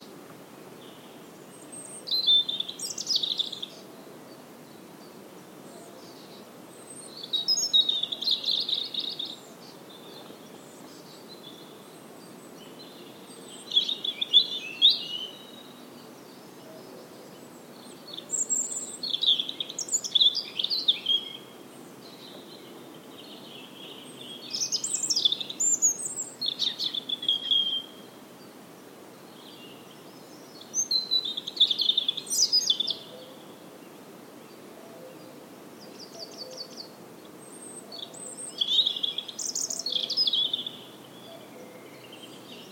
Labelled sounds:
European Robin (Erithacus rubecula)
- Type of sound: song
- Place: Siebentischwald, Augsburg, Bavarian Swabia, Bavaria, Germany
- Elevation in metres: 500
- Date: 2014-05-26 09:30
- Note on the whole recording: This "Erithacus rubecula" is recorded in 3 (with short pauses between) parts >> between 9.25am and 10.30am ; by nice weather in mixed forest. >> sound was trapped: